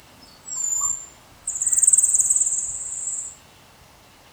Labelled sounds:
Small Minivet (Pericrocotus cinnamomeus)
- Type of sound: song
- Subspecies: vividus
- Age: adult
- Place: Talat Khwan (near Nonthaburi), Mueang Nonthaburi District, Nonthaburi, Thailand
- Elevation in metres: 0
- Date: 2023-11-17 13:58